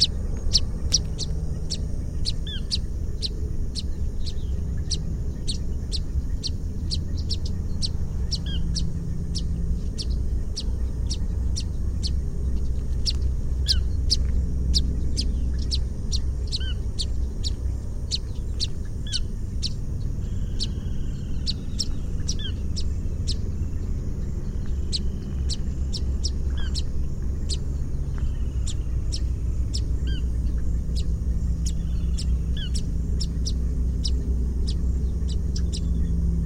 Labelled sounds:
American Yellow Warbler (Setophaga aestiva)
- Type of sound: call